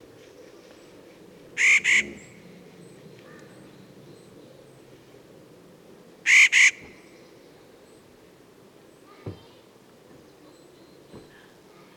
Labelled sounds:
Clark's Nutcracker (Nucifraga columbiana)
- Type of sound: call
- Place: E C Manning Provincial Park, Okanagan-Similkameen, British Columbia, Canada
- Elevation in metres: 1300
- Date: 2000-08-02 12:30
- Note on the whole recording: call with voices in background